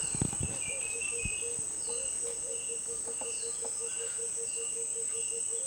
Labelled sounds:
Little Green Woodpecker (Campethera maculosa)
- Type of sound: drumming
- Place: Offinso Forest, Ghana
- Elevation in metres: 300
- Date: 2021-10-31 10:00